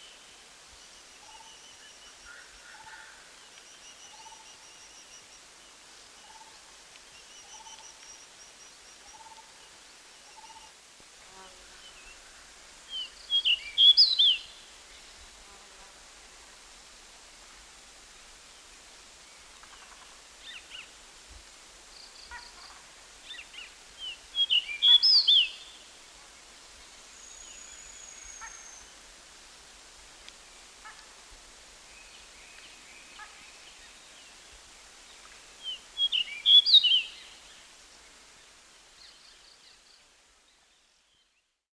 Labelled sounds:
Pied Bush Chat (Saxicola caprata)
- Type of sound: song